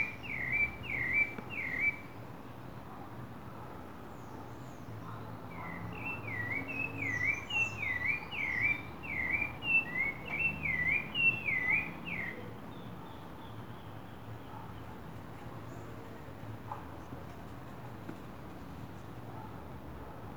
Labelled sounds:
Rufous-bellied Thrush (Turdus rufiventris)
- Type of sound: song